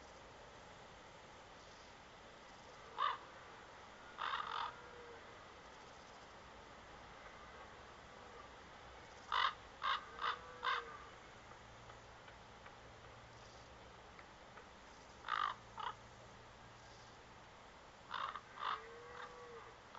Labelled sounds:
Northern Raven (Corvus corax)
- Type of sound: song